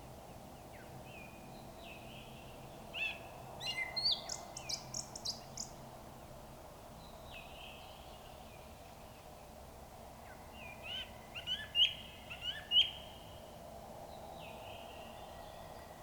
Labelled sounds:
Song Thrush (Turdus philomelos)
- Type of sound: song